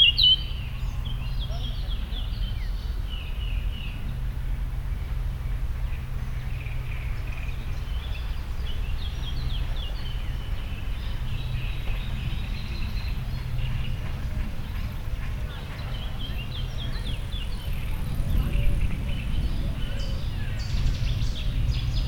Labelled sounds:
Eurasian Blackcap (Sylvia atricapilla)
- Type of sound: song